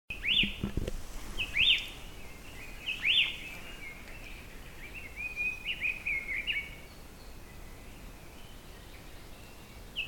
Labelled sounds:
Hawaii Elepaio (Chasiempis sandwichensis)
- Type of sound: call, song
- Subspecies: ridgwayi
- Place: Kipuka Ahiu, Northwest Fragment, Hawaii County, Hawaii, United States
- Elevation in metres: 1800
- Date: 2015-06-12 09:30